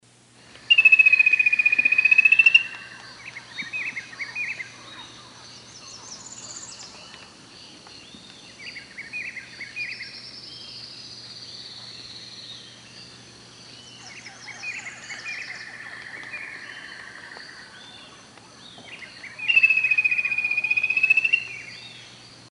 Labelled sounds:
Rufous-capped Antthrush (Formicarius colma)
- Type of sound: song
- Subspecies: ruficeps
- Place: Reserva Biológica de Sooretama, ES, Brazil
- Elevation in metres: 60
- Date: 1998-10-30 07:00
- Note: Lowland forest